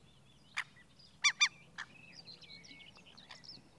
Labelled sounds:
Common Gull (Larus canus)
- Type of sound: call
- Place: Brusviken, Gotland, Sweden
- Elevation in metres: 0
- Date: 2015-05-26 05:56